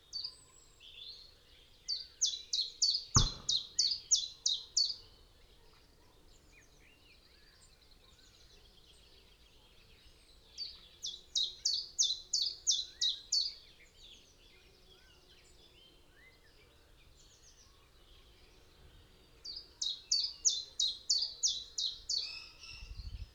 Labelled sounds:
Common Chiffchaff (Phylloscopus collybita)
- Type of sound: song